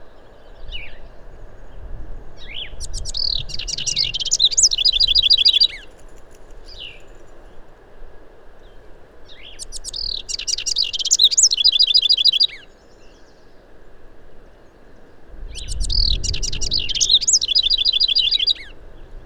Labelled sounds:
House Wren (Troglodytes aedon)
- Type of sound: song
- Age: adult
- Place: Beaver Dam State Park, Lincoln County, Nevada, United States
- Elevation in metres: 1600
- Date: 2021-05-13 09:00
- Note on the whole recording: Recording is normalized. Riparian zone of cottonwood, box elder, willow, and shrubs. Bird singing about 3 meters in a box elder tree